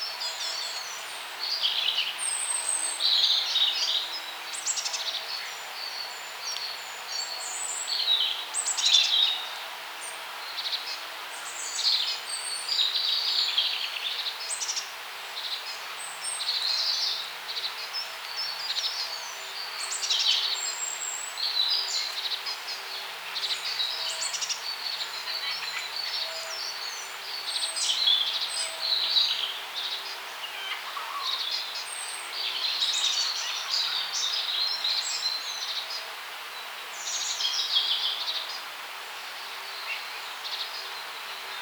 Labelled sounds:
Great Tit (Parus major)